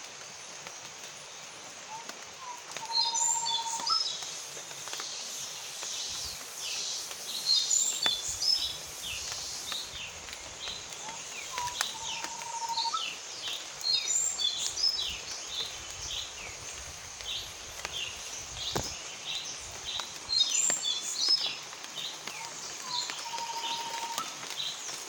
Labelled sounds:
Orange-billed Nightingale-Thrush (Catharus aurantiirostris)
- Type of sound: song